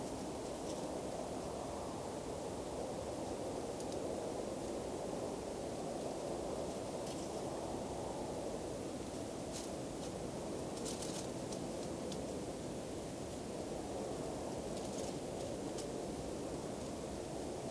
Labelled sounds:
Eurasian Bittern (Botaurus stellaris)
- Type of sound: nocturnal flight call
- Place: Soucy, Yonne, Bourgogne-Franche-Comté, France
- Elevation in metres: 160
- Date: 2021-03-09 19:43
- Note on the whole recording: 9 calls, 2min20s, best call around 2min00s